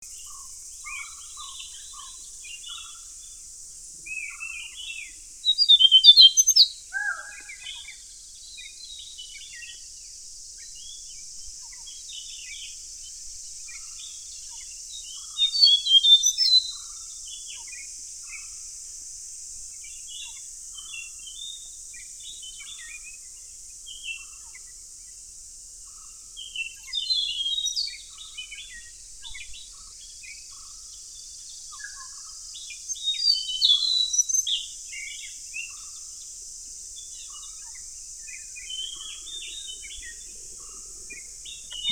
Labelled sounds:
Tickell's Blue Flycatcher (Cyornis tickelliae)
- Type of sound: call
- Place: Paikul Village, Melauli, Goa, India
- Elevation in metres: 100
- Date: 2010-05-06 06:05